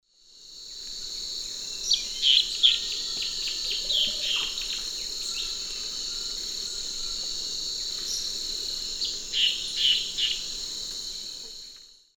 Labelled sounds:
Striated Antbird (Drymophila devillei)
- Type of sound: subsong
- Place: Napo: Río Hollín 17 road km NE Archidona, Ecuador
- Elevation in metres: 750